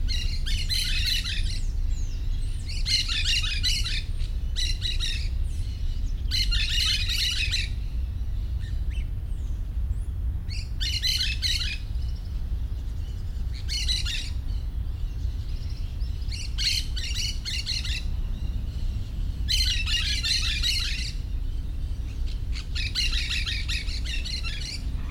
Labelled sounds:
Orange-chinned Parakeet (Brotogeris jugularis)
- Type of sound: song
- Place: Fort Kobbe, Panamá, Panama
- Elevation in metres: 20
- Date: 2017-03-14 07:43